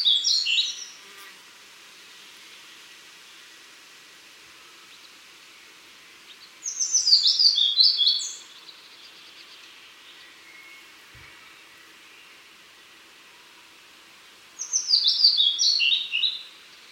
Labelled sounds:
European Pied Flycatcher (Ficedula hypoleuca)